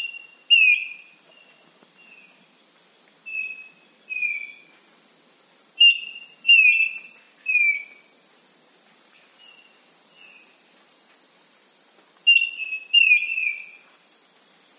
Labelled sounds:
Chestnut-backed Antbird (Poliocrania exsul)
- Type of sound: song